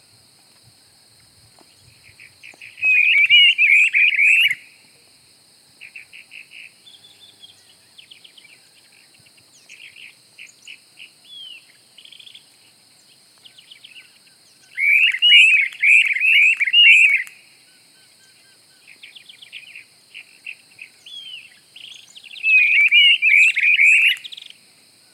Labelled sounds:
Streamer-tailed Tyrant (Gubernetes yetapa)
- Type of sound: song